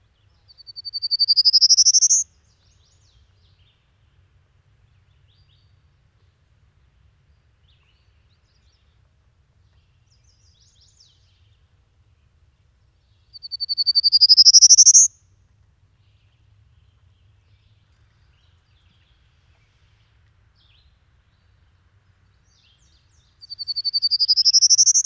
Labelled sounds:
Prairie Warbler (Setophaga discolor)
- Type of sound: song